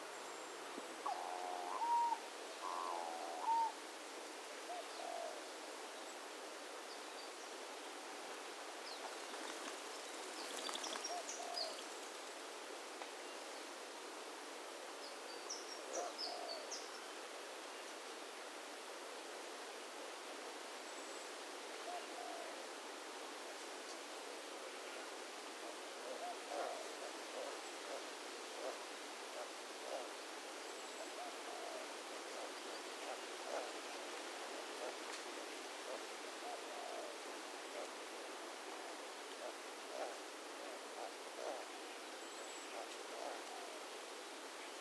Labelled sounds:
Timor Green Pigeon (Treron psittaceus)
- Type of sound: song
- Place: Roti Island, Indonesia
- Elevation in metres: 10
- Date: 2013-12-14 15:57
- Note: Two birds nearby were perching in the top of a broadleaf tree in open woodland (point location indicative). Highpass filter (with 'cutoff frequency' at 300 Hz and 'rolloff' at 36 dB) to remove the drone of a motorbike at the 'background'